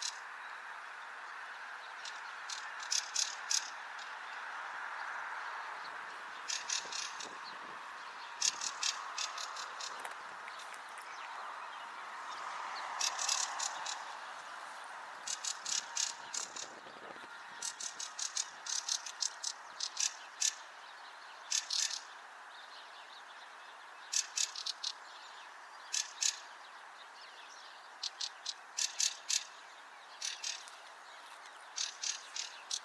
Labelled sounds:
Fieldfare (Turdus pilaris)
- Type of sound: call